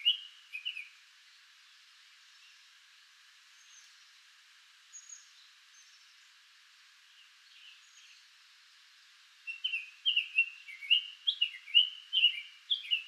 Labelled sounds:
Summer Tanager (Piranga rubra)
- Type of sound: song